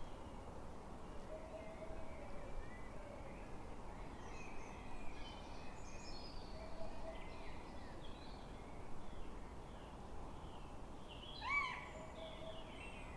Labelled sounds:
Northern Goshawk (Accipiter gentilis)
- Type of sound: call